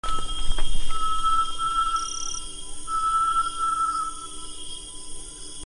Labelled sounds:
Great Tinamou (Tinamus major)
- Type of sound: song
- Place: Cristalino Jungle Lodge, MT, Brazil
- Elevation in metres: 260
- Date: 2011-09-19 17:38
- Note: One full but short strophe of song, recorded from the base of the old 50m tower in terra firme forest. Some boat noise in distance